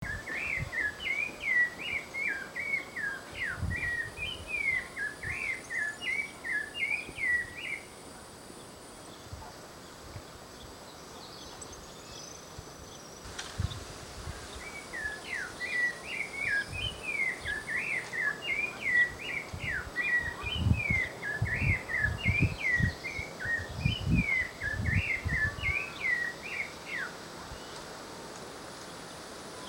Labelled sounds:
Rufous-bellied Thrush (Turdus rufiventris)
- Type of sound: song
- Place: Brazil near Arroio Santa Bárbara - Pelotas, Rio Grande do Sul, Brazil
- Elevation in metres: 0
- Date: 2006-11-14 08:37